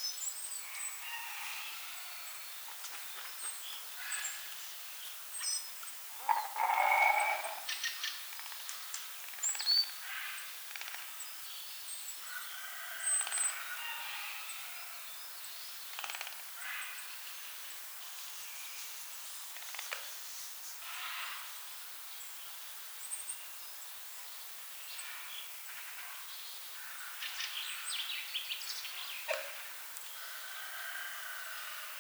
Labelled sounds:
Grey Heron (Ardea cinerea)
- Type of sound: call